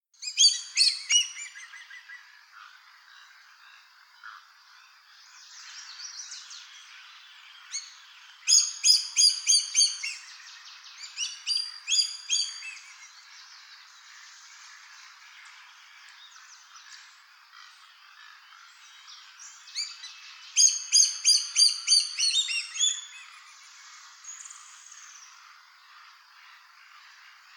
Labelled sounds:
Common Black Hawk (Buteogallus anthracinus)
- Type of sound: song
- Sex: female, male
- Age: adult
- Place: Costa del Este, near Panama City, Panama
- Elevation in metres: 0
- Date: 2020-05-14 06:55